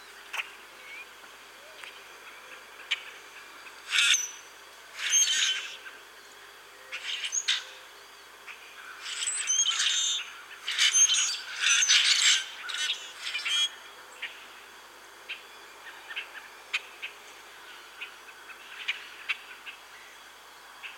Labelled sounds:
Common Grackle (Quiscalus quiscula)